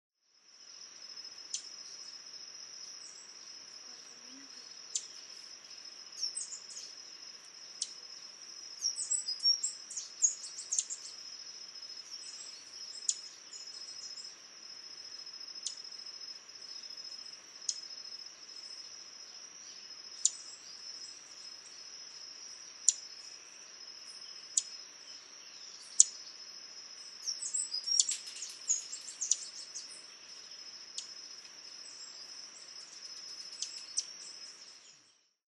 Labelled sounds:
Canada Warbler (Cardellina canadensis)
- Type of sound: call
- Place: El Encanto Lodge, Palestina, Huila, Colombia
- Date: 2021-11-15 16:00